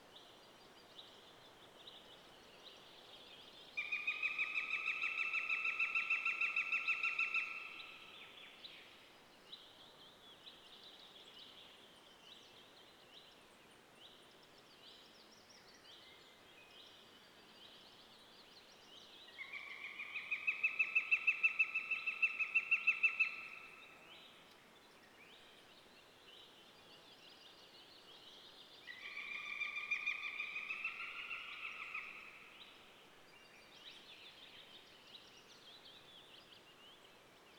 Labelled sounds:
Northern Goshawk (Accipiter gentilis)
- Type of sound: call